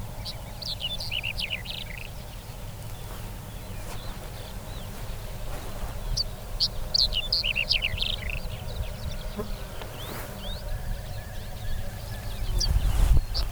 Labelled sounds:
Red-headed Bunting (Emberiza bruniceps)
- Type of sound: song